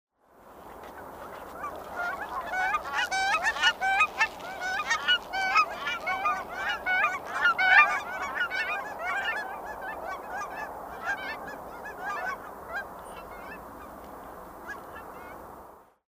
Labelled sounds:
Cackling Goose (Branta hutchinsii)
- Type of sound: flight call
- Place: Humboldt Bay National Wildlife Refuge, Humboldt Co., California, United States
- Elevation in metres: 0
- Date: 2017-01-28 03:33
- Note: eight birds from a flock of over one hundred took flight, most of the calling from the birds in flight